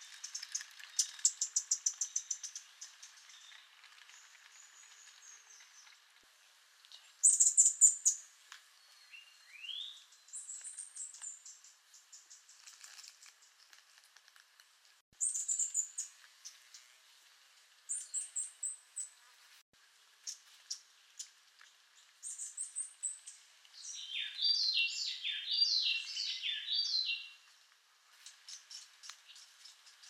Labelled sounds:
Cinnamon Hummingbird (Amazilia rutila)
- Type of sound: call